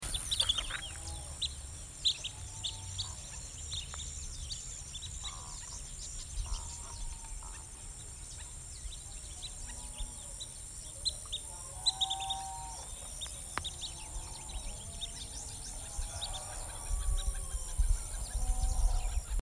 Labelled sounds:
Long-billed Dowitcher (Limnodromus scolopaceus)
- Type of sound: flight call
- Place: Peñas, Esmeraldas province, Ecuador
- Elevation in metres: 0
- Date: 2019-11-04 07:00
- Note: This group of 6 was found while walking in the wetlands. I assumed them to be Short-billed which is the default Dowitcher along the coast and took some pictures as they were close. After reviewing the pictures at the spot, I noticed that the inner lesser under-wing coverts were white and so they had to be Long-billed Dowitchers! First coastal record for Ecuador and the sixth country record. This site is a fresh-water marsh so would be more suitable for Long-billed than for Short-billed, which is common in the shrimp-farms nearby. No real need to describe the plumage in detail as the two species are basically the same in non-breeding plumage anyway. The color and pattern of the under-wing coverts is the only field character worth mentioning and it is also clearly visible on the photos. The recording was made when I flushed the birds (first part). They flew off and came back again which is the second part of the recording, when they landed at the same spot. They were there in the afternoon when I showed them to another group of bird-watchers